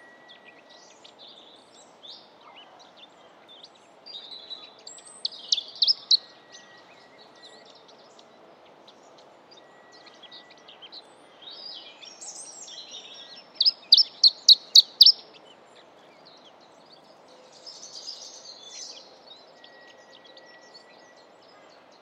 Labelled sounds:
Iberian Chiffchaff (Phylloscopus ibericus)
- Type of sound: subsong